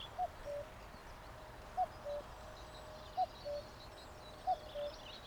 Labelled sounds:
Common Cuckoo (Cuculus canorus)
- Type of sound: song
- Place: Pontorson, Manche, Normandie, France
- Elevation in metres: 20
- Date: 2020-05-07 10:00